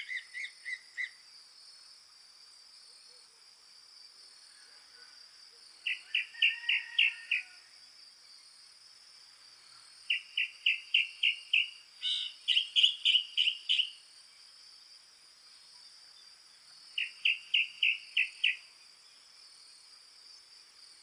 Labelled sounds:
Chalk-browed Mockingbird (Mimus saturninus)
- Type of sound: song